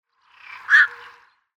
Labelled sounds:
Black-crowned Night Heron (Nycticorax nycticorax)
- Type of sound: flight call
- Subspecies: nycticorax
- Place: Gmina Cyców, łęczyński, Lubelskie, Poland
- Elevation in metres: 170
- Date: 2020-07-04 21:30